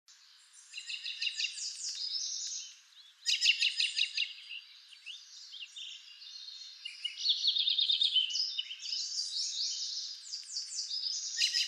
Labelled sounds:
American Robin (Turdus migratorius)
- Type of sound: call
- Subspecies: propinquus
- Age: adult
- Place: Provo River Valley, Wasatch County, Utah, United States
- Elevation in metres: 2300
- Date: 2018-06-17 07:02
- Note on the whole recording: sharp call series that became a physical fight, one on one, between two robins (some audible wingbeats from that); I think some of the high call notes, e.g., from 0:39 to 0:44, were from these birds during the fight; more calls after interval shortened at 0:58 and 1:34 were after the fight, but in the same "emotional" context as the fight; Soapstone Basin turnoff area